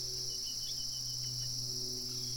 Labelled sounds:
Grey-breasted Crake (Laterallus exilis)
- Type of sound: call
- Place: Botucatu, São Paulo, Brazil
- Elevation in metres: 850
- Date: 2018-05-25 09:00